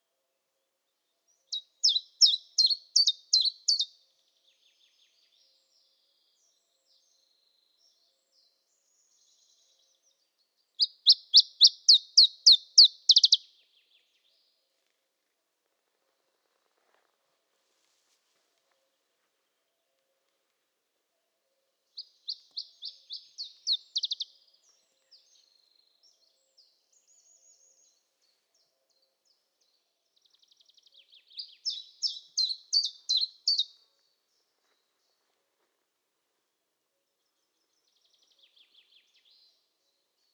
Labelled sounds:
Iberian Chiffchaff (Phylloscopus ibericus)
- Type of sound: song